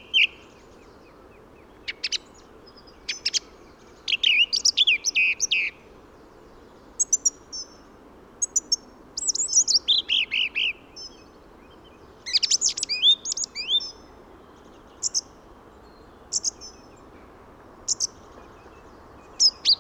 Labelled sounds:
Song Thrush (Turdus philomelos)
- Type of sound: song